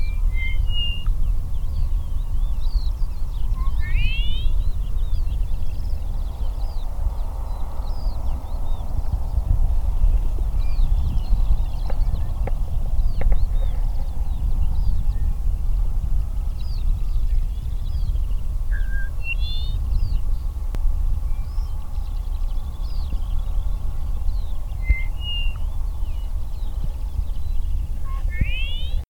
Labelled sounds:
Dupont's Lark (Chersophilus duponti)
- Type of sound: song